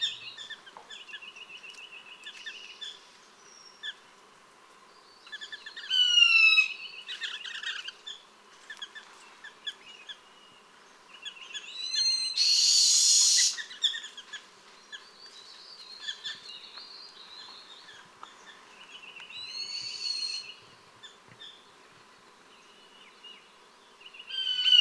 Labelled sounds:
White-throated Laughingthrush (Pterorhinus albogularis)